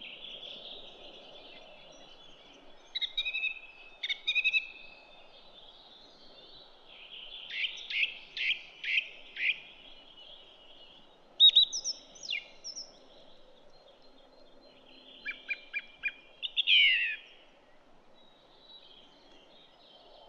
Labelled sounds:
Song Thrush (Turdus philomelos)
- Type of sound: song